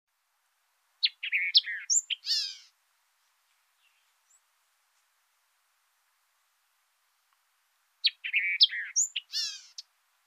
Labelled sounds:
Thick-billed Vireo (Vireo crassirostris)
- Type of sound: song
- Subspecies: cubensis
- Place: Cayo Paredon Grande, Camaguey, Cuba
- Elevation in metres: 0
- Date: 2001-01-20